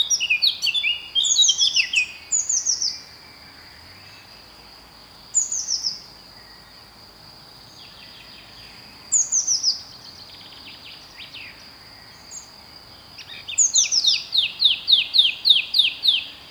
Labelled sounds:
Eurasian Blackcap (Sylvia atricapilla)